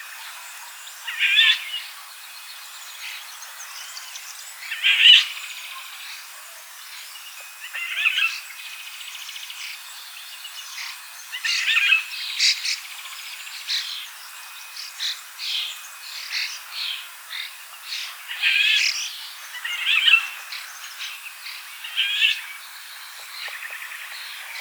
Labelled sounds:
Eurasian Golden Oriole (Oriolus oriolus)
- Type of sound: call
- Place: Poussan, Hérault, Occitanie, France
- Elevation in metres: 50
- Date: 2017-05-25 17:00